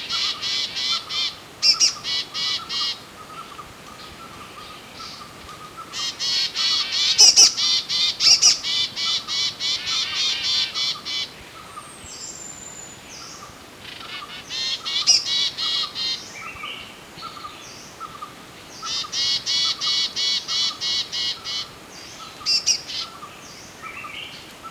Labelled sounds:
White-bellied Erpornis (Erpornis zantholeuca)
- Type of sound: call